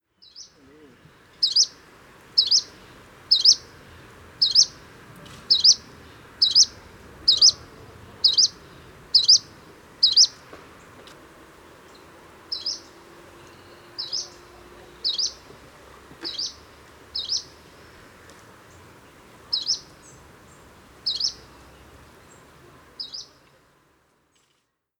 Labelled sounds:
Hume's Leaf Warbler (Phylloscopus humei)
- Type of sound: call
- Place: Quinto di Treviso, Treviso, Veneto, Italy
- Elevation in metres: 20
- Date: 2014-12-20 12:00